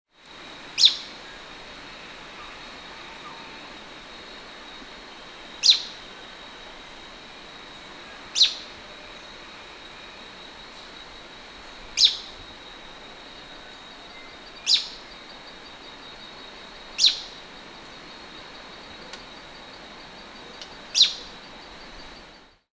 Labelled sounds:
Black-faced Antbird (Myrmoborus myotherinus)
- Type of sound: call
- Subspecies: elegans
- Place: Wildsumaco, 5km NW Guagua Sumaco, Napo, Ecuador
- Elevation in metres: 1400
- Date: 2011-01-26 7:15
- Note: Call of same bird in XC97987